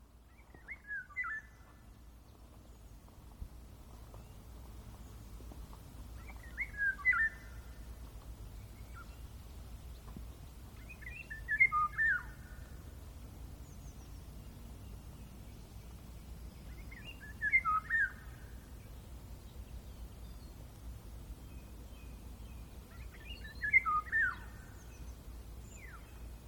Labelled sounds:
Eurasian Golden Oriole (Oriolus oriolus)
- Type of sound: call
- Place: Celle (near Wathlingen), Niedersachsen, Germany
- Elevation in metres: 40
- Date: 2021-06-14 07:05